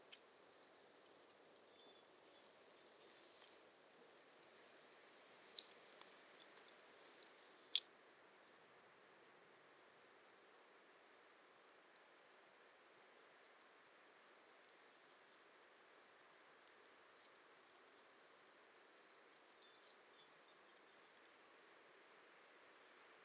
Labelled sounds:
Hazel Grouse (Tetrastes bonasia)
- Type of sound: song
- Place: Grande-Rivière Château, Jura, Bourgogne-Franche-Comté, France
- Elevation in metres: 1100
- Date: 2021-04-05 07:00